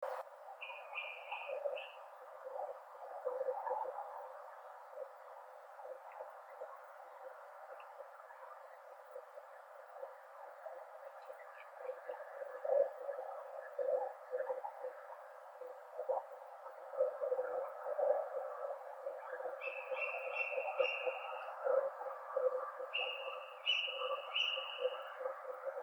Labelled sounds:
Tawny Owl (Strix aluco)
- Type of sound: call
- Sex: female
- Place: Augsburg, Siebenbrunn-Süd north, Germany
- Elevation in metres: 500
- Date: 2017-09-30 19:30